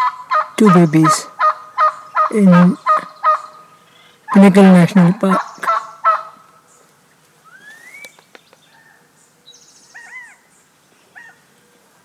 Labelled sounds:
Wild Turkey (Meleagris gallopavo)
- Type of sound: call